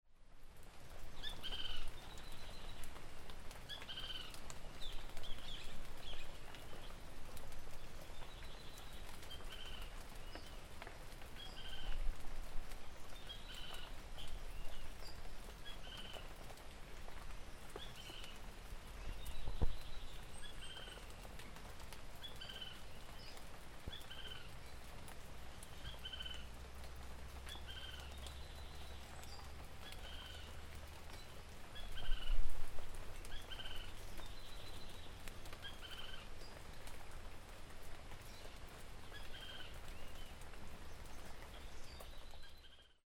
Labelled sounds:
Dark-breasted Spinetail (Synallaxis albigularis)
- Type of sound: song
- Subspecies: albigularis
- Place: Tundayme (Valle del Quimi), El Pangui, Zamora Chinchipe, Ecuador
- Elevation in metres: 1000
- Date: 2021-06-15 09:00